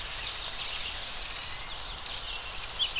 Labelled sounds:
Green-throated Mountaingem (Lampornis viridipallens)
- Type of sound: call
- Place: Lagos de Montebello, Chiapas, Mexico
- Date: 2003-04-12 07:15
- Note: ID certainty 90%. (Archiv. tape 164 side B track 19 seq. B)